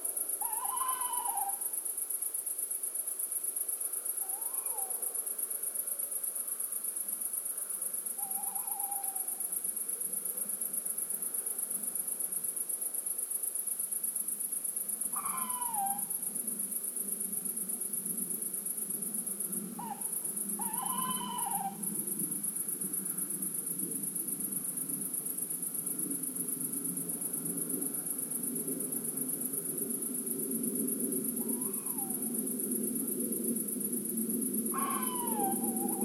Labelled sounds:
Tawny Owl (Strix aluco)
- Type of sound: call